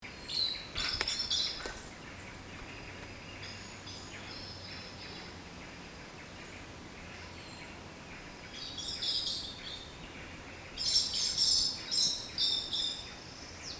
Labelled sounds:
Blacksmith Thrush (Turdus subalaris)
- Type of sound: song
- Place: Parque Florestal Quedas do Rio Bonito, Lavras, Minas Gerais., Brazil
- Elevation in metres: 1145
- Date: 2012-09-23 16:15